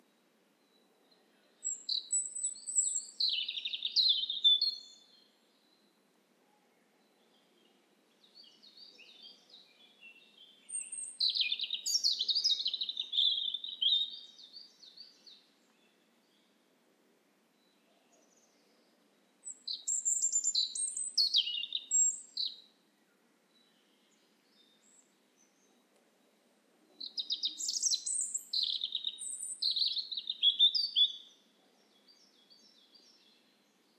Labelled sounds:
European Robin (Erithacus rubecula)
- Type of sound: song
- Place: Dahme-Spreewald (near Heidesee), Brandenburg, Germany
- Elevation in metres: 50
- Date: 2020-06-13 04:12